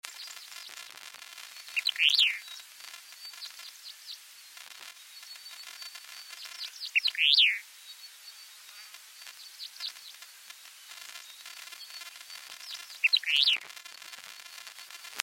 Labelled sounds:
Rudd's Lark (Heteromirafra ruddi)
- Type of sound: song
- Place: Wakkerstroom, South Africa
- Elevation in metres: 1760
- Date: 2010-01-02 9:56